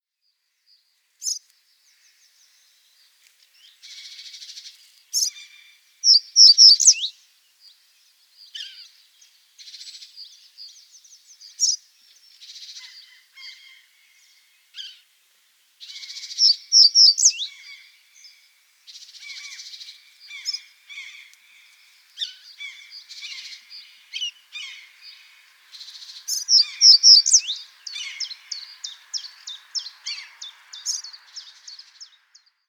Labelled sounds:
European Pied Flycatcher (Ficedula hypoleuca)
- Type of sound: call
- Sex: male
- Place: Hammervatnet, Levanger, Nord-Trøndelag, Norway
- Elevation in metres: 30
- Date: 2015-05-13 07:30
- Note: Male performing low volume, strange sounds